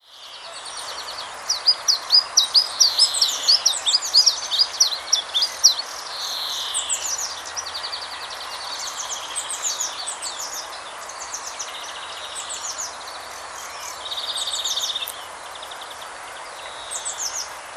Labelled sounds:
Common Chiffchaff (Phylloscopus collybita)
- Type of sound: song
- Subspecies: unknown
- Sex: male
- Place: Leyton Flats, London, United Kingdom
- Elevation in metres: 30
- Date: 2013-04-24 10:00
- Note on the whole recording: A presumed eastern race with song and plumage like 'tristis', spend at least 2 days singing from this location